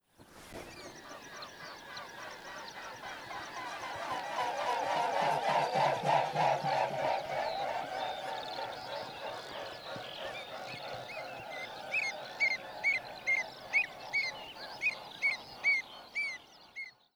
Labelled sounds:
Mute Swan (Cygnus olor)
- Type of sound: wingbeats
- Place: Coastal meadows near Põgari-Sassi, Estonia
- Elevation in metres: 0
- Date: 2021-06-04 08:00